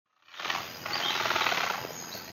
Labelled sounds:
Black-fronted Piping Guan (Pipile jacutinga)
- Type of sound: wing sounds
- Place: Alto Ribeira State Park (PETAR), Iporanga, São Paulo State, Brazil
- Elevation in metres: 550
- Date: 2012-09-19 08:05